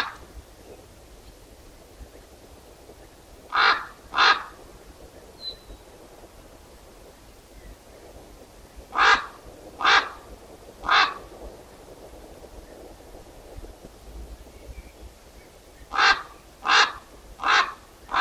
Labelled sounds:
Northern Raven (Corvus corax)
- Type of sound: call